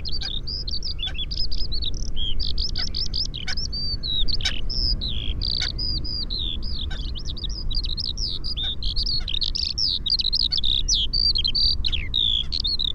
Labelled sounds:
Eurasian Skylark (Alauda arvensis)